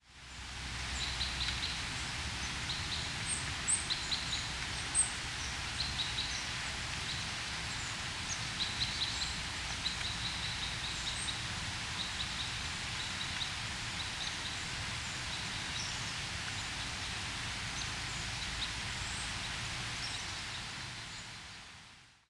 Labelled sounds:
Red Crossbill (Loxia curvirostra)
- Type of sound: call
- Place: Evansburg State Park, Montgomery County, Pennsylvania, United States
- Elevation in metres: 60
- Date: 2012-11-15 09:28
- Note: Determined to be Type 10 by Matthew Young